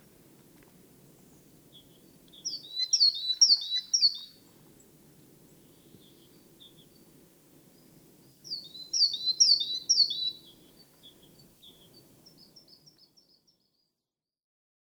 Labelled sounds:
Great Tit (Parus major)
- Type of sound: song